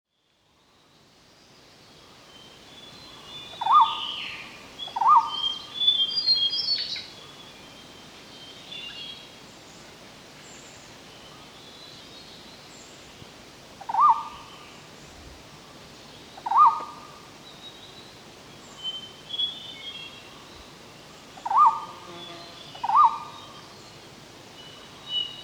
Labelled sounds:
Necklaced Barbet (Psilopogon auricularis)
- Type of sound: song
- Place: Mount Lang Bian, Vietnam
- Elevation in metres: 2000